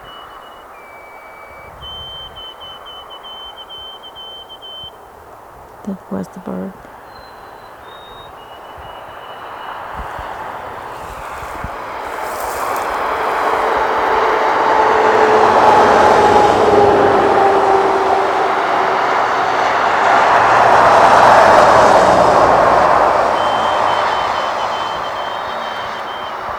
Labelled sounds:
White-throated Sparrow (Zonotrichia albicollis)
- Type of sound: song